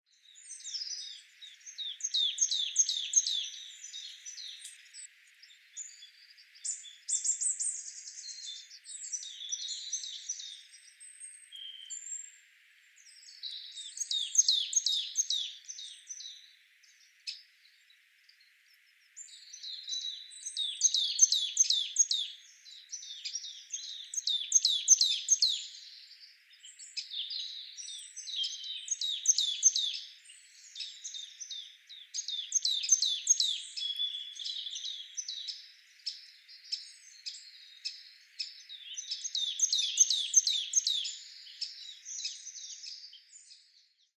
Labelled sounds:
Marsh Tit (Poecile palustris)
- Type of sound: call, song
- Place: Haagse Bos W, Den Haag, ZH, Netherlands
- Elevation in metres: 3
- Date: 2015-03-05 07:30